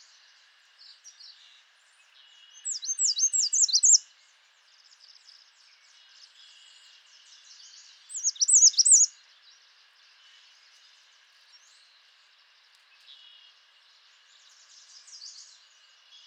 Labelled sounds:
American Redstart (Setophaga ruticilla)
- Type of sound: song